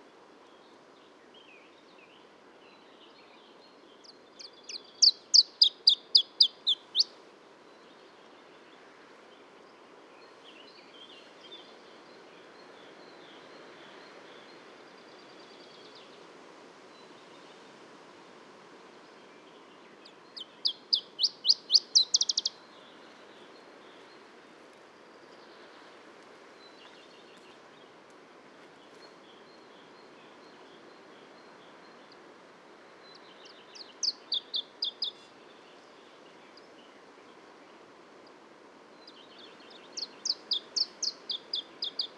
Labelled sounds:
Iberian Chiffchaff (Phylloscopus ibericus)
- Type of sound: song